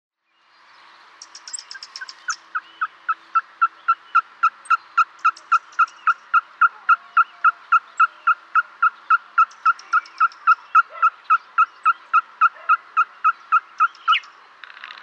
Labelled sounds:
Austral Pygmy Owl (Glaucidium nana)
- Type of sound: song
- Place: Valparaiso area, V Región, Chile
- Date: 2018-12-07 19:30